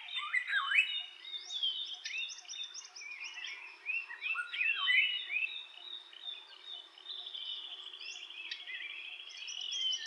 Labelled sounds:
Common Iora (Aegithina tiphia)
- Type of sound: call, song
- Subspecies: cambodiana
- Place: Don Khon, Champasak, Laos
- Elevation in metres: 80
- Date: 2022-03-06 07:45